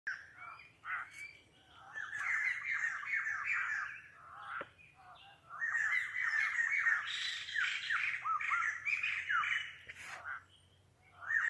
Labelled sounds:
White-crested Laughingthrush (Garrulax leucolophus)
- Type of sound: call
- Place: Tambon Tham Lot, Amphoe Pang Mapha, Chang Wat Mae Hong Son, Thailand
- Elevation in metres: 650
- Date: 2019-11-23 18:00
- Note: Kindly identified by Marc Anderson, after my friend Kate Buchan recorded it as a video and sent it to me for ID. I've never been to Thailand